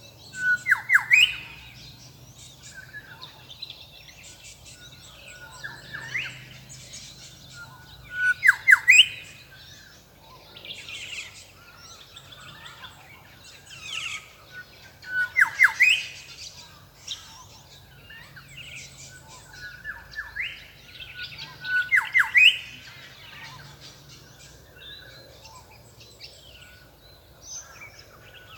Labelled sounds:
Grey Shrikethrush (Colluricincla harmonica)
- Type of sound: song